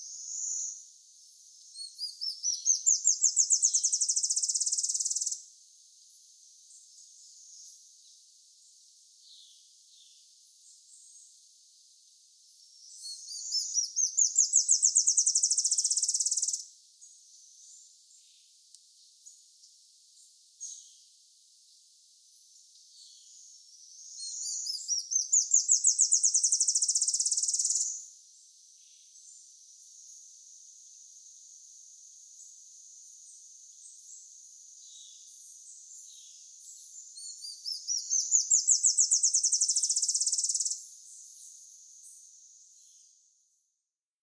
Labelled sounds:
Rufous-rumped Antwren (Euchrepomis callinota)
- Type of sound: song
- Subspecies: callinota
- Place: Un Poco del Choco, Pichincha, Ecuador
- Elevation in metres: 1200
- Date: 2014-11-29 10:00
- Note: in a mixed flock